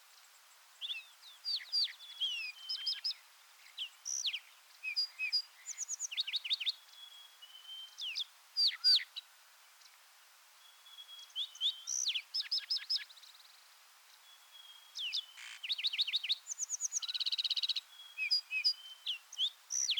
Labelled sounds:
Lark Sparrow (Chondestes grammacus)